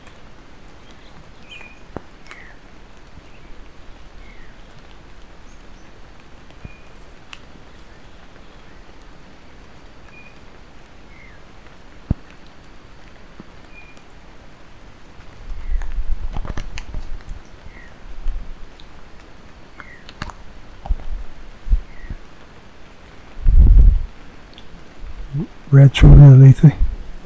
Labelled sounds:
Red-throated Alethe (Chamaetylas poliophrys)
- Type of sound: song
- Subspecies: poliophrys
- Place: Rwenzori Mountains, Western Region, Uganda
- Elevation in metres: 1800
- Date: 2023-06-26 11:30